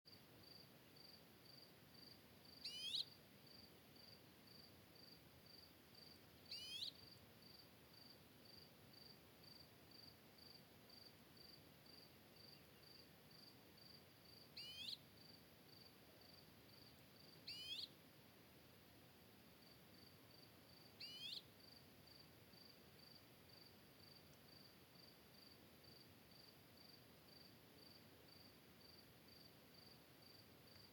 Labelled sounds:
Rock Sparrow (Petronia petronia)
- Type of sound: song
- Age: adult
- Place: Sila National Park, Province of Cosenza, Calabria, Italy
- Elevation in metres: 1600
- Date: 2023-06-29 19:57
- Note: Serre c.m